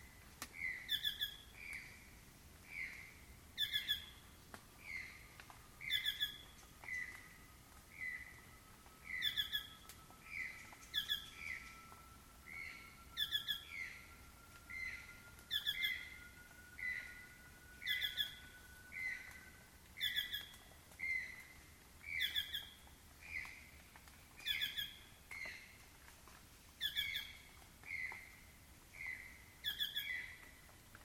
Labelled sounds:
Boa Nova Tapaculo (Scytalopus gonzagai)
- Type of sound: call